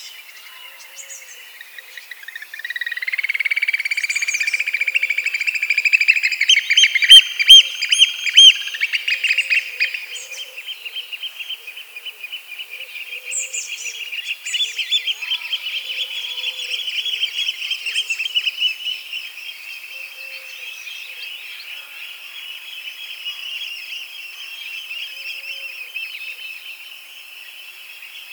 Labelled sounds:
Eurasian Oystercatcher (Haematopus ostralegus)
- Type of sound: duets of two pairs ("Trillerzeremoniell" nach Bergmann), song
- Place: Borkum, Greune-Stee-Weg, Leer (Ostfriesland), Niedersachsen, Germany
- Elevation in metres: 0
- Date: 2016-06-16 06:43
- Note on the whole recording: two pairs of Oystercatchers on the ridge of two neighbouring roofs are giving their whistling early-morning-concert